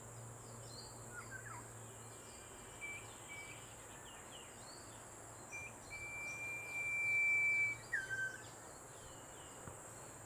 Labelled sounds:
Common Iora (Aegithina tiphia)
- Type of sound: song